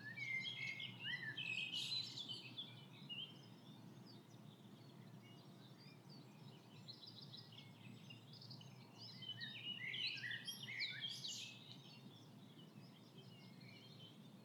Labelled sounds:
Common Blackbird (Turdus merula)
- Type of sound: song